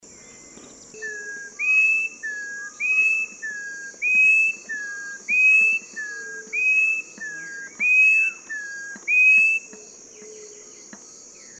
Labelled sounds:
Orange-backed Troupial (Icterus croconotus)
- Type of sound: song
- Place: Miranda, MS. Refúgio da Ilha, Brazil
- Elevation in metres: 110
- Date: 2013-10-10 17:50
- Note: cerrado - single bird at top of tree - truncated